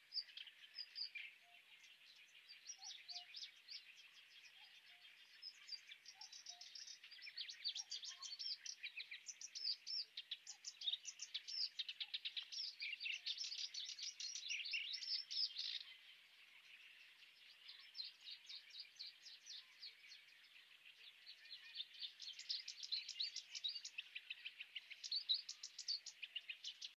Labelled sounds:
Black-browed Reed Warbler (Acrocephalus bistrigiceps)
- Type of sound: song